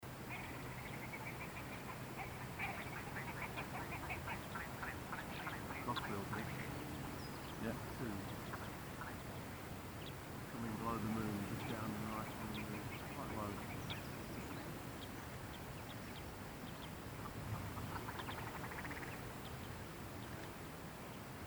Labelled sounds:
Red Crossbill (Loxia curvirostra)
- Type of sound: flight call
- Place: Harden Quarries, Penistone, South Yorkshire, England, United Kingdom
- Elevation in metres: 400
- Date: 2019-10-17 08:50